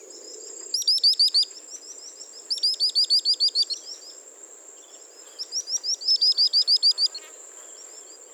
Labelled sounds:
Common Sandpiper (Actitis hypoleucos)
- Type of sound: flight call
- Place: Mai Po Nature Reserve, New Territories, Hong Kong, China
- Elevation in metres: 5
- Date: 2020-08-21 09:00